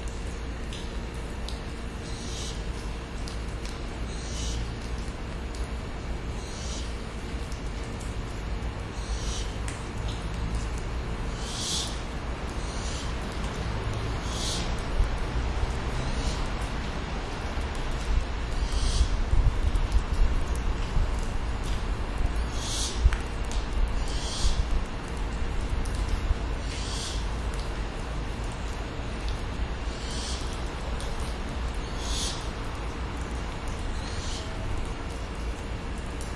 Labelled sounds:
American Barn Owl (Tyto furcata)
- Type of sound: call